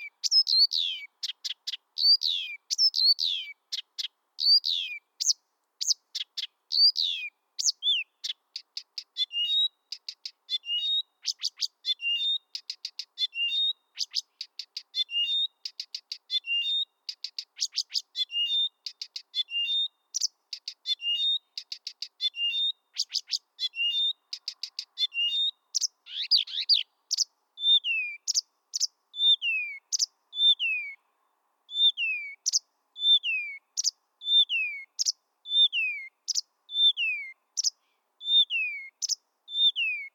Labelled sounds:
Blyth's Reed Warbler (Acrocephalus dumetorum)
- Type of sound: song